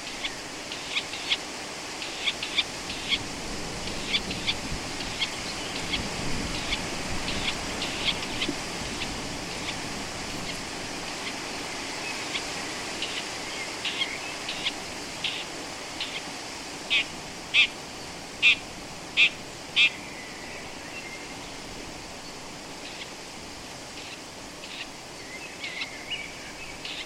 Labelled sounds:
Red-backed Shrike (Lanius collurio)